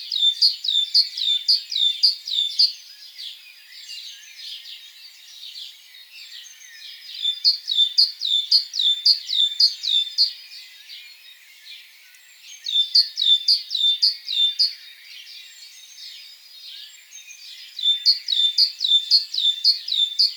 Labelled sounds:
Great Tit (Parus major)
- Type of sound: song